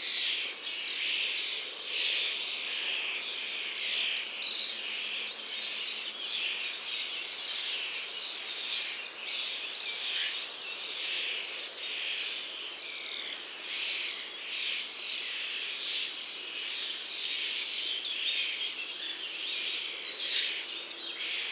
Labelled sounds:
Common Starling (Sturnus vulgaris)
- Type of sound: call